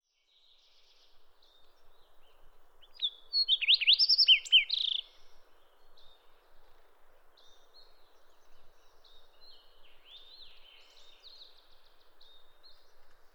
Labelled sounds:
Thick-billed Fox Sparrow (Passerella megarhyncha)
- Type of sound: song
- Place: Merced Grove, near Crane Flat, Yosemite NP, California, United States
- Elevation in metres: 1790
- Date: 2008-07-05 20:24